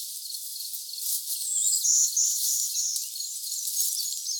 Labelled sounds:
Golden-winged Warbler (Vermivora chrysoptera)
- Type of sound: song
- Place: Tuxedo (near Tuxedo Park), Orange County, New York, United States
- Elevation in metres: 260
- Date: 2021-05-21 08:30